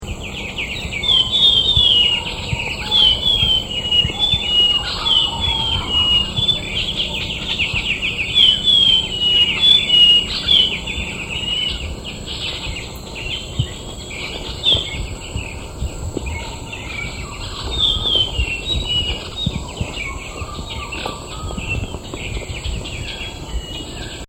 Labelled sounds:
Biak Fantail (Rhipidura kordensis)
- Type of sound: song
- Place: Indonesia Wirmaker, Biak, Papua, Indonesia
- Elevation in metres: 90
- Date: 2007-04-26 09:34